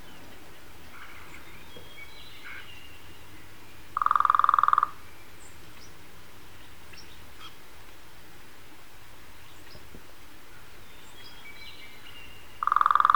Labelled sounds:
Nuttall's Woodpecker (Dryobates nuttallii)